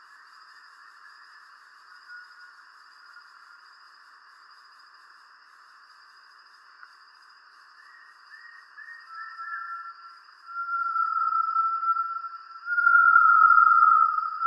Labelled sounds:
Great Tinamou (Tinamus major)
- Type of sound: song